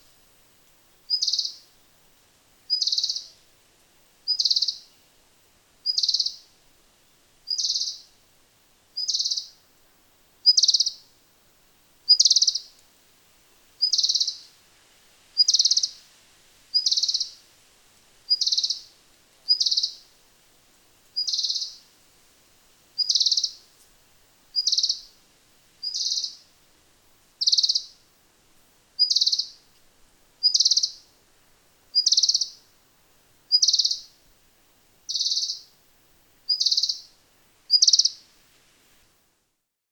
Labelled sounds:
Ultramarine Flycatcher (Ficedula superciliaris)